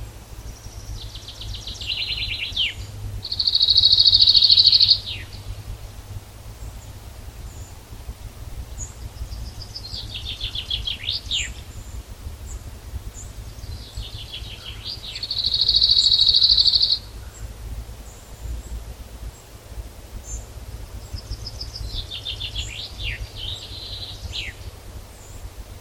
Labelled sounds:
Cirl Bunting (Emberiza cirlus)
- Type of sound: song